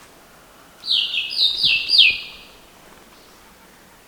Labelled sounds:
Spot-throat (Modulatrix stictigula)
- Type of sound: song
- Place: Dibililo camp, Mafwemiro forest, Mpwapwa, Dodoma Region, Tanzania
- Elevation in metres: 1972
- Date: 2019-06-22 18:12